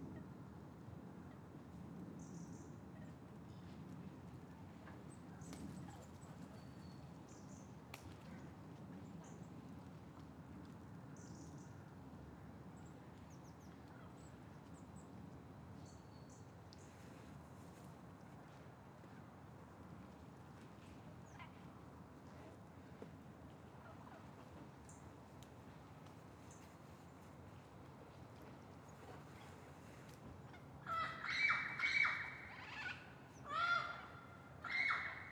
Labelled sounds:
Yellow-headed Amazon (Amazona oratrix)